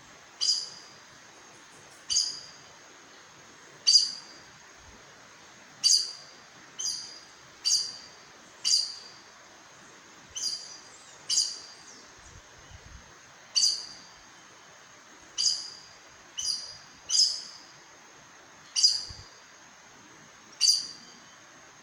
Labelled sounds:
Collared Aracari (Pteroglossus torquatus)
- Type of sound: song